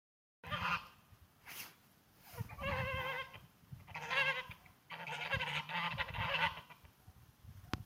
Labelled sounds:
Greylag Goose (Anser anser)
- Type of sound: alarm call
- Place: San Piero, Province of Arezzo, Tuscany, Italy
- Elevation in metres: 400
- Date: 2021-12-05 10:30
- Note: Captivity